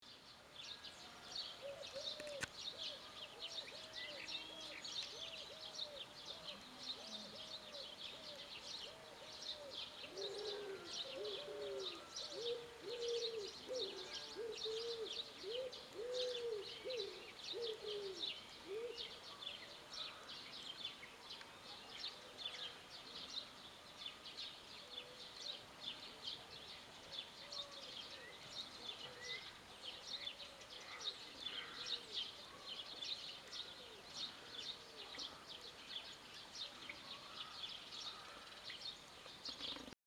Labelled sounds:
Common Wood Pigeon (Columba palumbus)
- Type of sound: song
- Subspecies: palumbus
- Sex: male
- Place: Toky, Pidvolochys'kyi district, Ternopil's'ka oblast, Ukraine
- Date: 2020-05-16 06:44